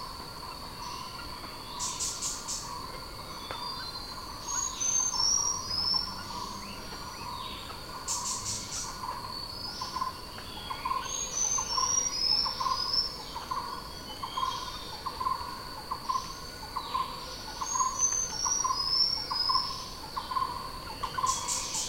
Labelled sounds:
Mountain Peacock-Pheasant (Polyplectron inopinatum)
- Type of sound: call